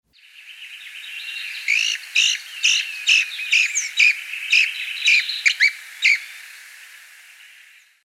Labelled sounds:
Sclater's Tyrannulet (Phyllomyias sclateri)
- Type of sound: song
- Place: Acambuco, Tartagal, Salta, Argentina
- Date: 2005-07-10